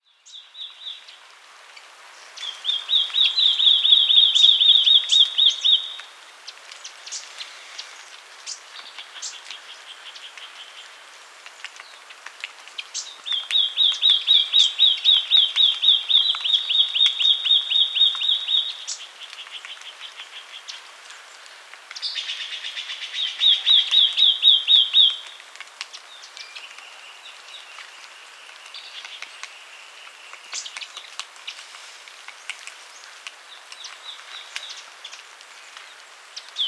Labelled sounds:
Green-backed Tit (Parus monticolus)
- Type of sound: call, song
- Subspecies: yunnanensis
- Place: Tarkeghyang (near Helambu), Bagmati, Central Region, Nepal
- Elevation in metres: 2600
- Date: 2023-04-01 17:07
- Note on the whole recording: Two birds sing together at first, then at 0:56 one individual starts making high-pitched, thin, single note calls of 0.3-0.4 second duration